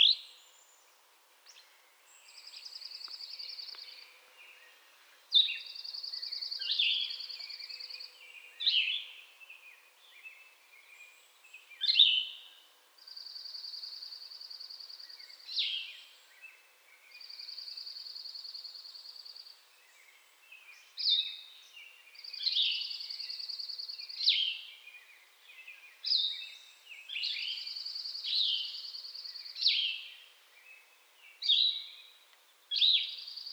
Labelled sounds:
Cassin's Vireo (Vireo cassinii)
- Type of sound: song